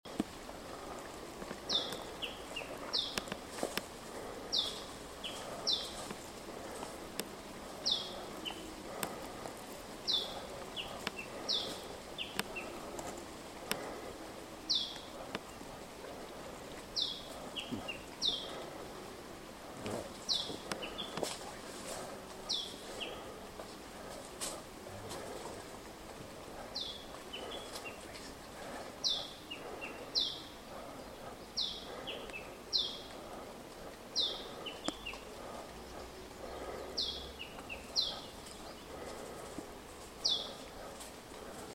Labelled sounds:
Malagasy Green Sunbird (Cinnyris notatus)
- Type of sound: call
- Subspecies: moebii
- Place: Chongodunda, Comoros
- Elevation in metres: 120
- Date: 2014-12-06 08:00